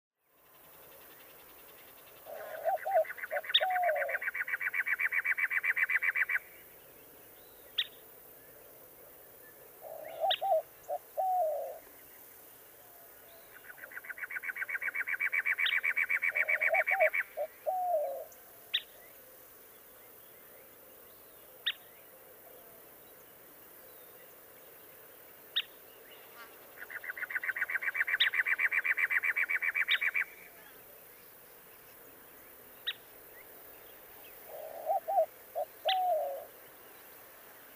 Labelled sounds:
Cactus Wren (Campylorhynchus brunneicapillus)
- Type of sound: song
- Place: Falcon County Park (near Falcon State Park), Starr Co, Texas, United States
- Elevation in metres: 100
- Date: 2015-05-10 16:54
- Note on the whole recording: on tree in park 50 meters from cactus patch